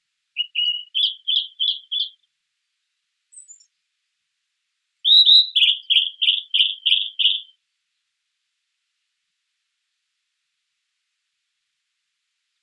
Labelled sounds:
Zappey's Flycatcher (Cyanoptila cumatilis)
- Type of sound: song